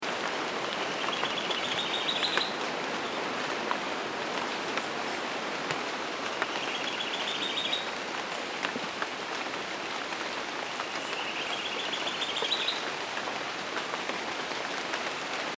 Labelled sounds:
Wedge-billed Woodcreeper (Glyphorynchus spirurus)
- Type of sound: song
- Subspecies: pectoralis
- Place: Las Heliconias Lodge, Volcan Tenorio, Alajuela, Costa Rica
- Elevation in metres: 550
- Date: 2019-07-17 07:00